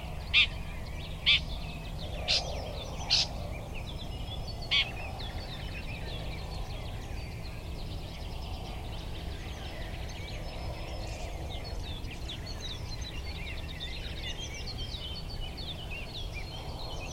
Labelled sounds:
Red-backed Shrike (Lanius collurio)